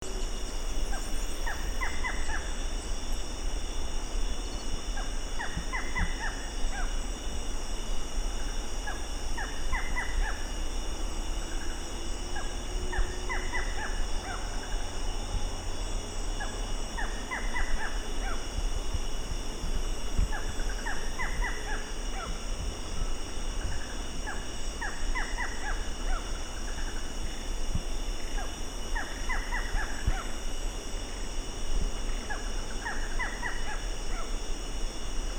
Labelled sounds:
Barred Forest Falcon (Micrastur ruficollis)
- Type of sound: song
- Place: Ramal Seringal Cachoeira, Xapuri, Acre, Brazil
- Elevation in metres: 260
- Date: 2013-06-25 05:00